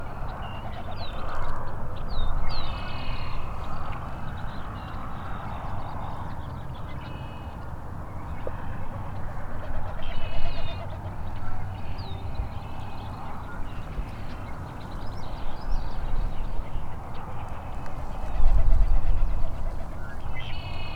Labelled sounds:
Wilson's Snipe (Gallinago delicata)
- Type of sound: song
- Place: Running Deer Natural Area, Fort Collins, Larimer Cty, Colorado, United States
- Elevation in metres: 1492
- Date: 2012-05-06 07:20